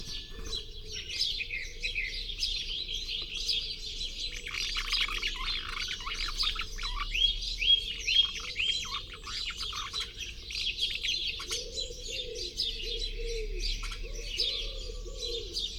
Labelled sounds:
Common House Martin (Delichon urbicum)
- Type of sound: begging call, call
- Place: Ryedale District (near Helperthorpe), North Yorkshire, England, United Kingdom
- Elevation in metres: 80
- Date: 2007-07-19 04:38